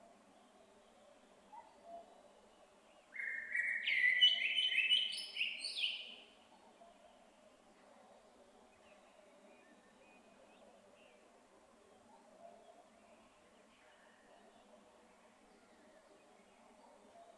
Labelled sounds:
Common Cuckoo (Cuculus canorus)